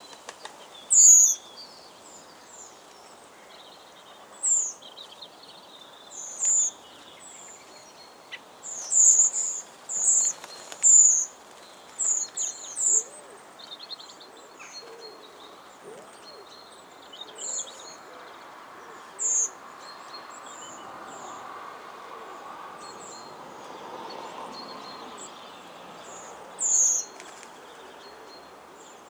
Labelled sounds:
Redwing (Turdus iliacus)
- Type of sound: call
- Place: near Hessay, York, England, United Kingdom
- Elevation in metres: 20
- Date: 2023-03-12 17:30
- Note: tsee calls from perched birds; unmodified recording